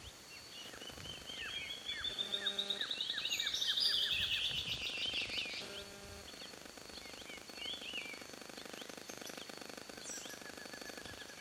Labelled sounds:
Band-tailed Antbird (Hypocnemoides maculicauda)
- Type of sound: song
- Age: adult
- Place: Foz do rio Sucupira, Porto Franco, Maranhão, Brazil
- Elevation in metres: 140
- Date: 2022-12-06 7:14
- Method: in the hand